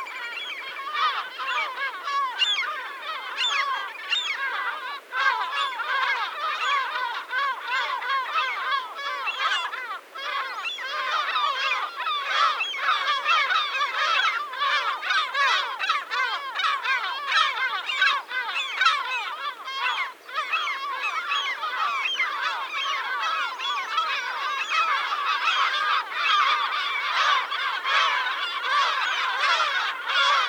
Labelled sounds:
Lesser Black-backed Gull (Larus fuscus)